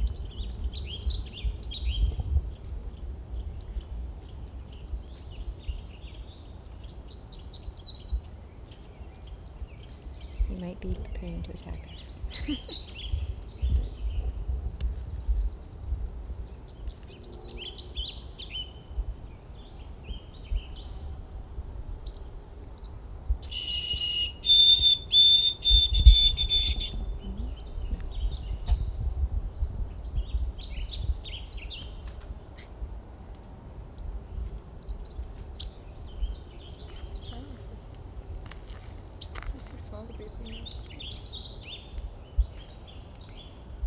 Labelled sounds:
White-throated Sparrow (Zonotrichia albicollis)
- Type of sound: song